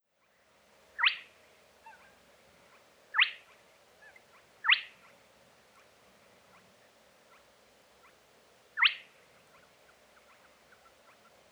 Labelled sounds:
Spotted Crake (Porzana porzana)
- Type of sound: song
- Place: Rämsi, Elva Parish, Tartu maakond, Estonia
- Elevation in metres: 30
- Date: 2020-04-27 22:00
- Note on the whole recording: Two birds singing. Some filters applied. Same as in XC552332